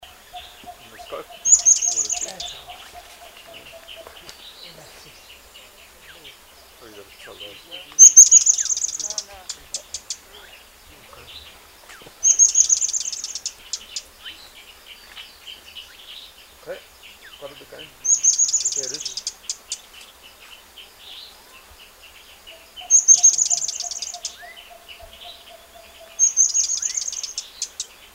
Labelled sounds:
Green Jery (Neomixis viridis)
- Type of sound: song
- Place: Ranomafana National Park, Fianarantsoa, Madagascar
- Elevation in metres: 1100
- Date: 2013-11-07 16:30